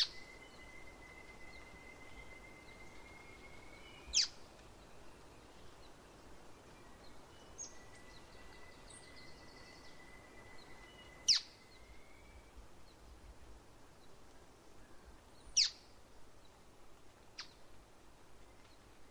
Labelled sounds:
Ash-colored Tapaculo (Myornis senilis)